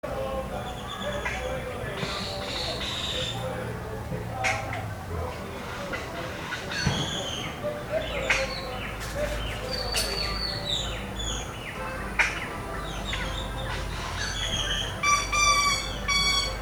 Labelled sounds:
Great-tailed Grackle (Quiscalus mexicanus)
- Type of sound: call, song
- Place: Sámara, Provincia de Guanacaste, Costa Rica
- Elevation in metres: 10
- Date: 2017-01-17 06:00